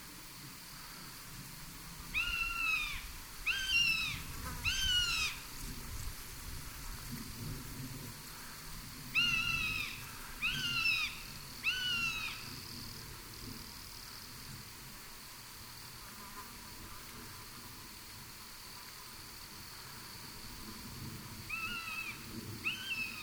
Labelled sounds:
Common Buzzard (Buteo buteo)
- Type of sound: call